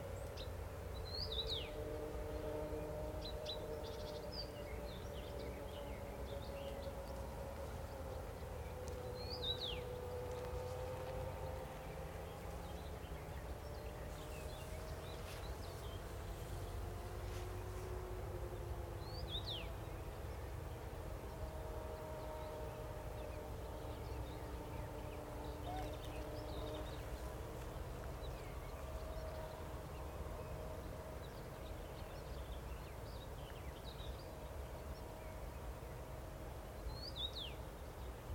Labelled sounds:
Common Rosefinch (Carpodacus erythrinus)
- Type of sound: song
- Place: Münster-Geschinen, Goms, Wallis, Switzerland
- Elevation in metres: 1300
- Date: 2016-06-24 20:30